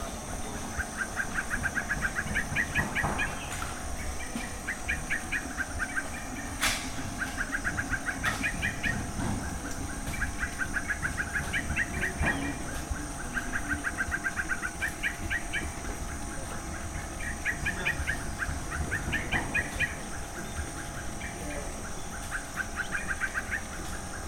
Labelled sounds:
Little Greenbul (Eurillas virens)
- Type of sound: call